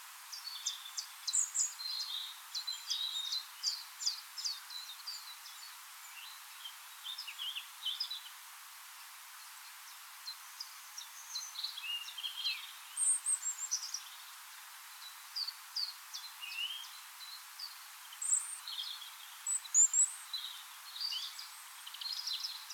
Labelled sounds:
European Robin (Erithacus rubecula)
- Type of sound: song